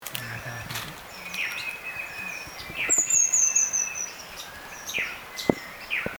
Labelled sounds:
Pin-tailed Manakin (Ilicura militaris)
- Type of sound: song
- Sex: male
- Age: adult
- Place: Teresópolis, Rio de Janeiro, Brazil
- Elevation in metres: 1200
- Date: 2017-10-31 09:30
- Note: About 15ft away in mature Atlantic rain forest, young male not in full adult plumage